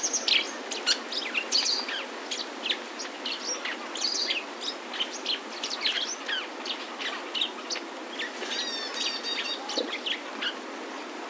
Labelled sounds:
Yellow-throated Sparrow (Gymnoris xanthocollis)
- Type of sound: call